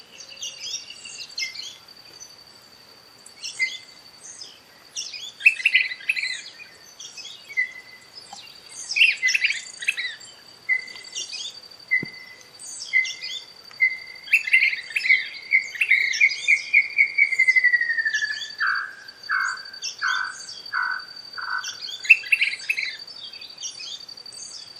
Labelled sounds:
Small-billed Tinamou (Crypturellus parvirostris)
- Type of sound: song
- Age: adult
- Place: Reserva do Setor Sítio de Recreio Caraíbas-Goiânia, Goiás, Brazil
- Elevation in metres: 750
- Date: 2022-02-20 6:45